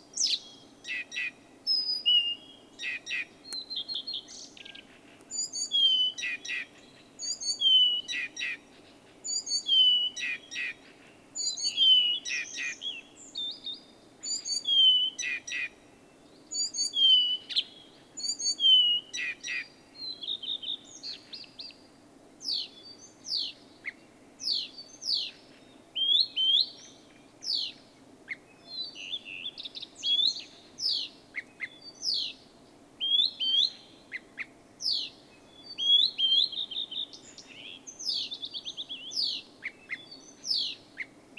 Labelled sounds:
Blyth's Reed Warbler (Acrocephalus dumetorum)